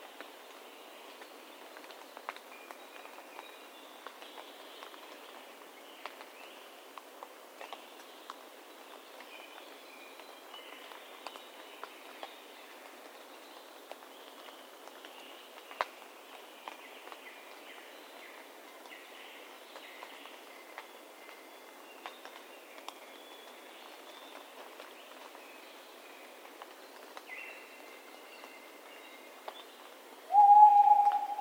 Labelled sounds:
Tawny Owl (Strix aluco)
- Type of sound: song